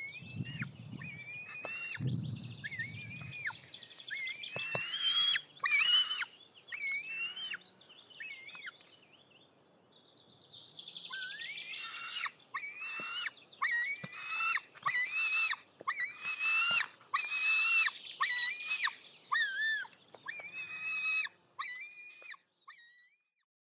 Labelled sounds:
White-tailed Eagle (Haliaeetus albicilla)
- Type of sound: begging call